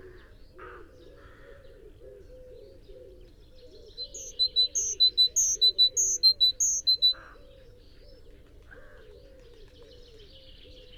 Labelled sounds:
Great Tit (Parus major)